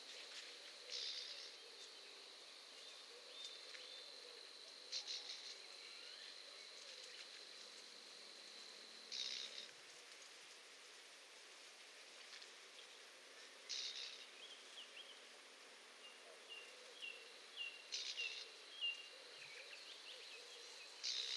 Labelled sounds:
Marsh Warbler (Acrocephalus palustris)
- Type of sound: call
- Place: Gif-sur-Yvette, Essonne, Île-de-France, France
- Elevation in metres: 70
- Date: 2020-06-25 21:30
- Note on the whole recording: Both species calling